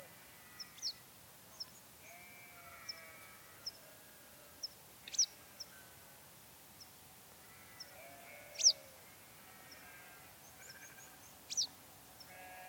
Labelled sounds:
Western Yellow Wagtail (Motacilla flava)
- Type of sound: call
- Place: Kalmthout, Antwerpen, Vlaanderen, Belgium
- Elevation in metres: 20
- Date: 2020-04-23 00:00